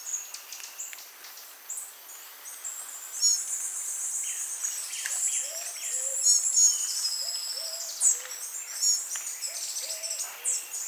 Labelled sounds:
Straw-backed Tanager (Stilpnia argyrofenges)